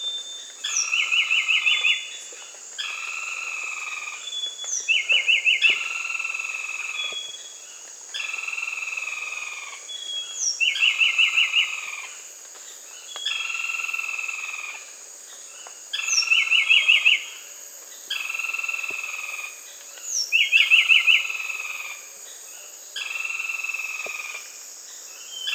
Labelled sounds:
Olive-backed Foliage-gleaner (Automolus infuscatus)
- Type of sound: song